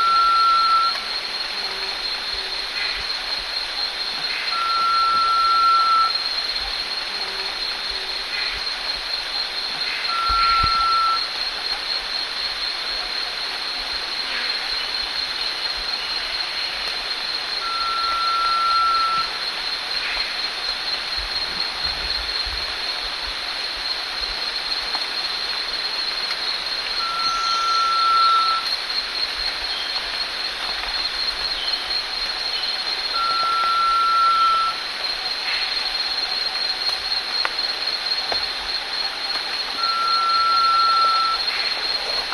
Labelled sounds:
Blue-banded Pitta (Erythropitta arquata)
- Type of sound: song